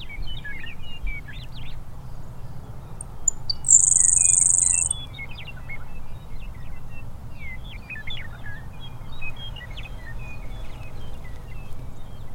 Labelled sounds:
Grasshopper Sparrow (Ammodramus savannarum)
- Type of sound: song